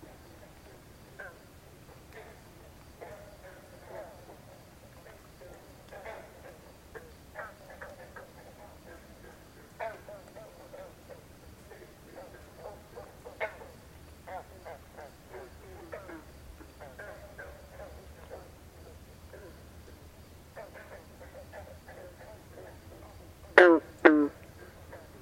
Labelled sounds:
Bronze Frog (Aquarana clamitans)
- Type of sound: advertisement call